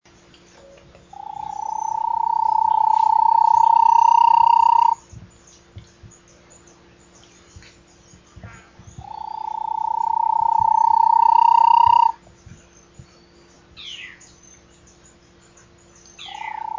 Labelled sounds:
Bahia Tapaculo (Eleoscytalopus psychopompus)
- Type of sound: song
- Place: Pacangê forest, Michelin reserve, Ituberá, BA, Brazil
- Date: 2007-08-27 07:30